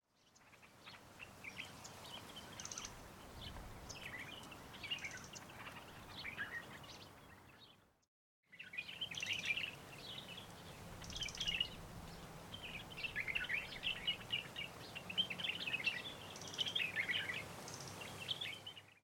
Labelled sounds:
Red-breasted Flycatcher (Ficedula parva)
- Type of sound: call
- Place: Lulu Island, Abu Dhabi, United Arab Emirates
- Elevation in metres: 0
- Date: 2020-10-20 10:30
- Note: Two cuts of same recently arrived migrant, taken 1-2 mins apart. Bird in dry shade by small pool. High pass filter (500Hz/6db) applied. Also White-eared Bulbul